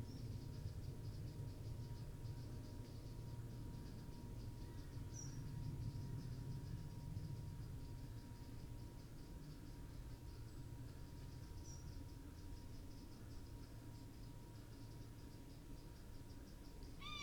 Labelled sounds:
Common Buzzard (Buteo buteo)
- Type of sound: call